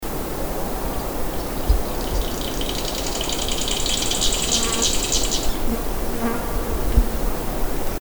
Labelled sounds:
King of Saxony Bird-of-paradise (Pteridophora alberti)
- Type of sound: song
- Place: Yabohema, Baliem Valley, Papua, Indonesia
- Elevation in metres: 2700
- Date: 2008-08-12